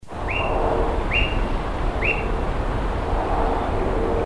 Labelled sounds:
Squirrel Cuckoo (Piaya cayana)
- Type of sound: call
- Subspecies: mehleri
- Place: Arroyo Leon (a 2 km de la sede Norte de la Universidad del Atlantico), Barranquilla, Atlantico, Colombia
- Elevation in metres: 4
- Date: 2001-05-11 17:05